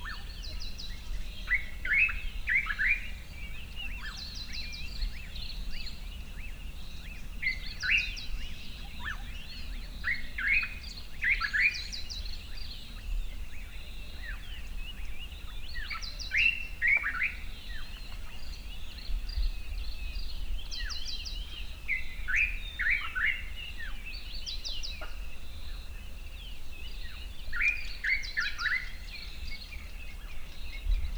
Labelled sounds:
Dark-capped Bulbul (Pycnonotus tricolor)
- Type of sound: song